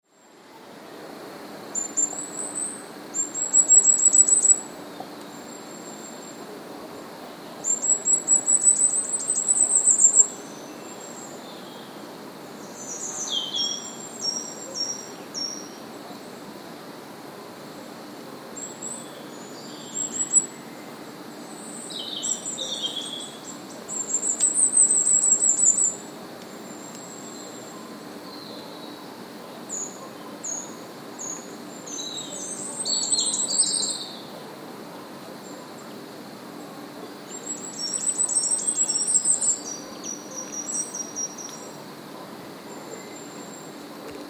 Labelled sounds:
Common Firecrest (Regulus ignicapilla)
- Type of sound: call, song
- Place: Sisalde, Ames, A Coruña, Galicia, Spain
- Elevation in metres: 30
- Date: 2020-09-15 21:30